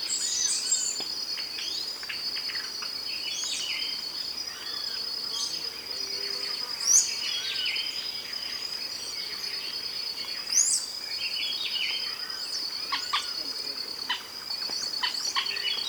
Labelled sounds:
Pinto's Spinetail (Synallaxis infuscata)
- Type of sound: song